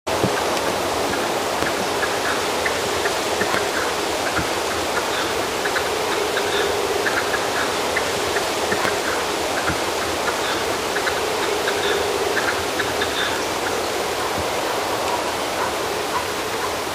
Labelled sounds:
Red-legged Partridge (Alectoris rufa)
- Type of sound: song
- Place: lora del río, sevilla, andalucía, Spain
- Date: 2014-01-08